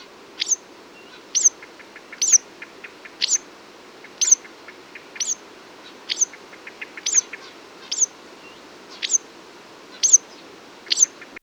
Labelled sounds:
White Wagtail (Motacilla alba)
- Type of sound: alarm call